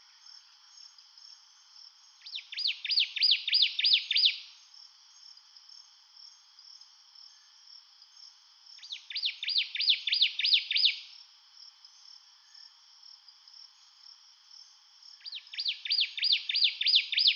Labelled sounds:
Evergreen Forest Warbler (Bradypterus lopezi)
- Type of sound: song
- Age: adult
- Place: Buea, Fako, Southwest Region, Cameroon
- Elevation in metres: 1900
- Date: 2023-05-05 10:00
- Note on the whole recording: no filtering, only volume increased. Bird in undergrowth, and on the ground. Very close, but difficult to spot